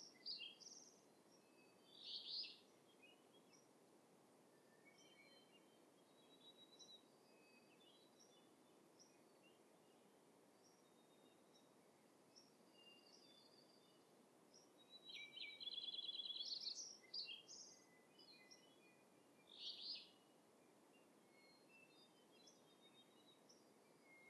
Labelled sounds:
Alder Flycatcher (Empidonax alnorum)
- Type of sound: song